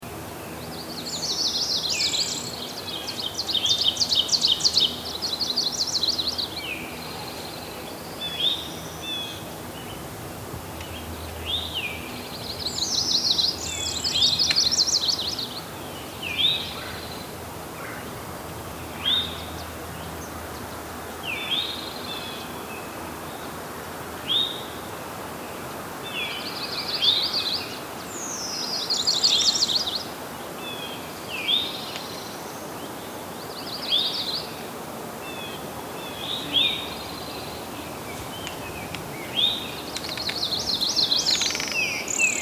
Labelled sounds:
Golden-winged Warbler (Vermivora chrysoptera)
- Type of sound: song
- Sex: male
- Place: Monson Center, Hollis, Hillsborough County, New Hampshire, United States
- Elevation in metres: 170
- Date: 2018-04-10 16:30
- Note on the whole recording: The recording was shortened from orginal version and light noise reduction applied. Habitat was very young hardwood forest (clear cut in the past 10 to 12 years), the bird was very active and frequently changing locations within one particular area. The bird was photographed on subsequent visits. The recording is a bit busy but the Golden-winged Warbler is singing a Blue-winged Warbler type song